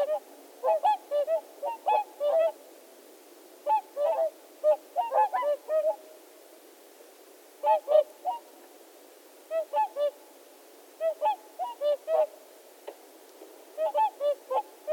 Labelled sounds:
Whooper Swan (Cygnus cygnus)